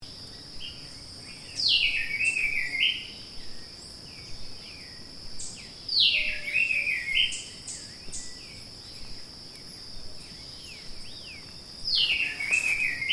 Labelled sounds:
White-breasted Wood Wren (Henicorhina leucosticta)
- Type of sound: song
- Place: Sabanalarga, Antioquia, Colombia
- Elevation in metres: 1000
- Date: 2017-06-14 07:30
- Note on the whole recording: Other male (mist netted) from the same family. It was heard in forest interior of premontane forest from the ground. But it was recorded from another location (3o meters) Recording distance was 20 meters